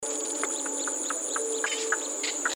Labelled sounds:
Cinnamon Bittern (Ixobrychus cinnamomeus)
- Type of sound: flight call
- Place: Phnom Krom Marsh, nr Siem Reap, Cambodia
- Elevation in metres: 10
- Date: 2013-03-13 07:20
- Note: Flushed from a wet marsh - the end of this track is the same as the beginning of XC127908, with Yellow Bittern. The notes may represent an alarm call